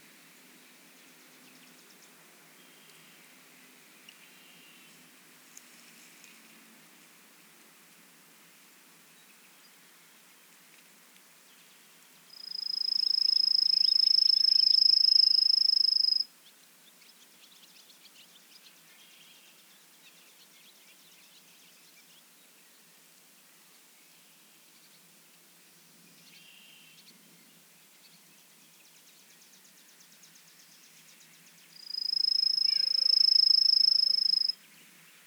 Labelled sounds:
Chipping Sparrow (Spizella passerina)
- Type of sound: song